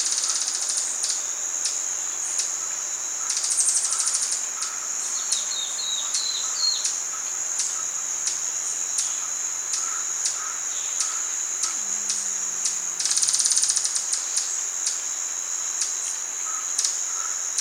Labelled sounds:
Crimson Topaz (Topaza pella)
- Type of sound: call